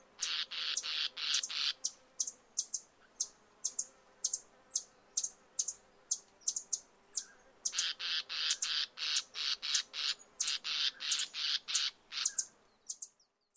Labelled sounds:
Mascarene Paradise Flycatcher (Terpsiphone bourbonnensis)
- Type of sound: call
- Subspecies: bourbonnensis
- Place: La Roche Ecrite Nature Reserve, Réunion, France
- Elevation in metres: 1500
- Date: 2019-03-04 16:00